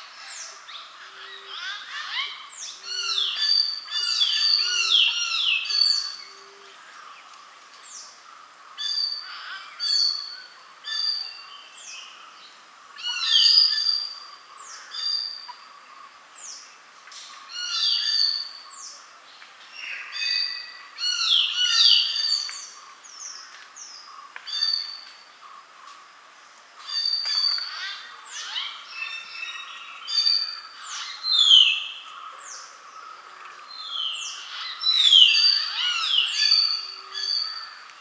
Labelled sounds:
Southern Hill Myna (Gracula indica)
- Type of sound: call